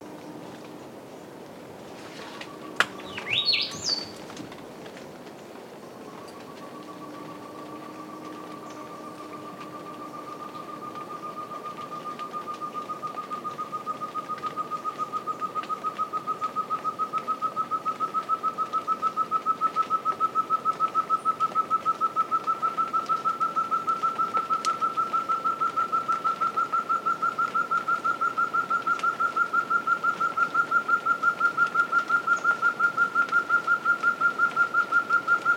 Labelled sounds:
Schwartz's Antthrush (Chamaeza turdina)
- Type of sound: song
- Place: PNN Picachos, San vicente del Caguán, Caquetá, Colombia
- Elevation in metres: 1300
- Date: 1997-11-01